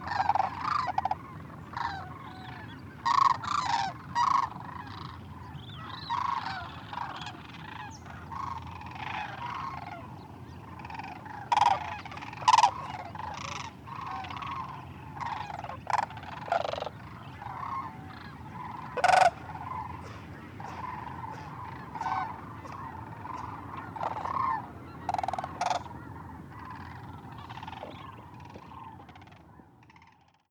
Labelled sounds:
Sandhill Crane (Antigone canadensis)
- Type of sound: call